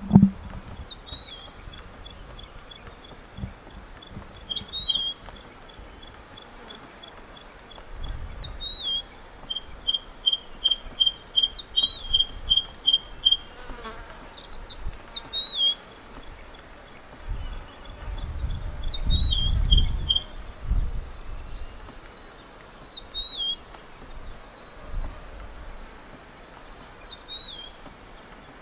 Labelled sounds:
Neddicky (Cisticola fulvicapilla)
- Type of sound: call